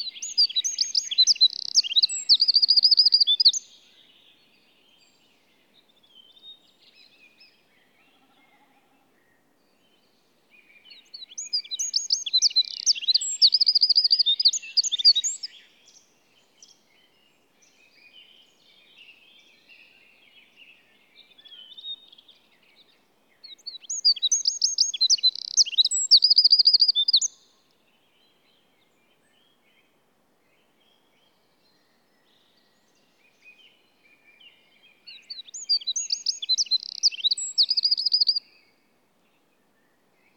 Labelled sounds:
Eurasian Wren (Troglodytes troglodytes)
- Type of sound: song